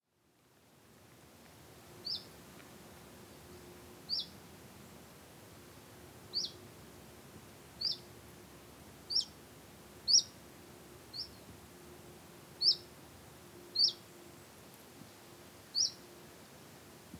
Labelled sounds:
Common Chiffchaff (Phylloscopus collybita)
- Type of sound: call, sweeoo call
- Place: Naturpark Stromberg-Heuchelberg, Baden-Württemberg, Germany
- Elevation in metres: 300
- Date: 2017-09-17 16:02